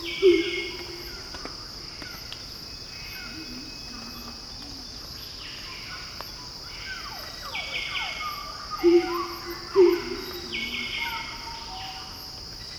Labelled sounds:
Ivory-billed Coucal (Centropus menbeki)
- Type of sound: song